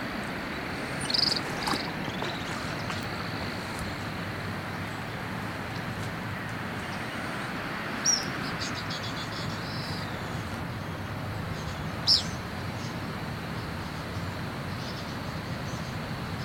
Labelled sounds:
Coopmans's Elaenia (Elaenia brachyptera)
- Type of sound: call